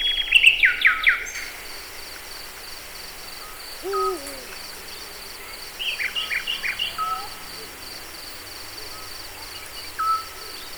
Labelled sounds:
Eurasian Scops Owl (Otus scops)
- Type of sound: song